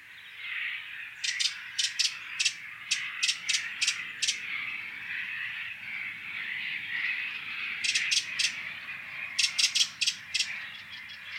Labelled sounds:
Redwing (Turdus iliacus)
- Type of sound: alarm call